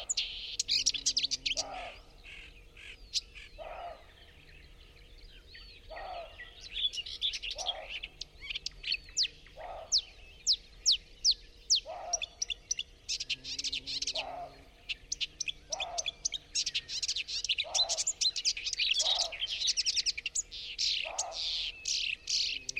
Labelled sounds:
Marsh Warbler (Acrocephalus palustris)
- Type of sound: song